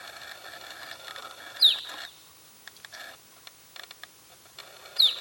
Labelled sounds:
Evening Grosbeak (Hesperiphona vespertina)
- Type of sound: call
- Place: Ahakhav Tribal Preserve, Parker, La Paz County, Arizona, United States
- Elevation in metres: 110
- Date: 2015-10-24 10:00
- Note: Documentation of a rare vagrant for the lower Colorado River Valley. Recorded with a Canon EOS 7D camera. Video convert to mp3, high pass filter ran and amplified. Bird flew in to a canal with some water for a drink, calls as it flew off. Echoes were off the concert canal and planted cottonwood-willows with some mesquites. At least two were present, so unsure whether or not this was the same bird recorded in XC287028 but same bird as XC287258